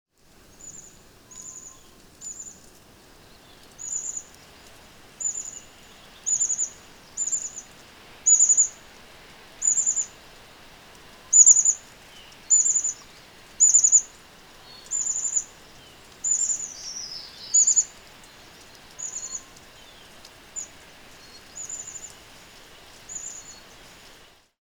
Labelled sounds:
White-throated Bushtit (Aegithalos niveogularis)
- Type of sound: call
- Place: Sau Kharak, Uttarakhand, India
- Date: 2019-07-10 10:01